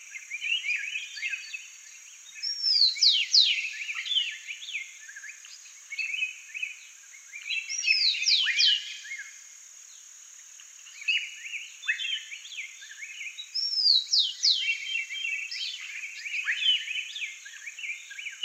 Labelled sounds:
Rufous-collared Sparrow (Zonotrichia capensis)
- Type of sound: song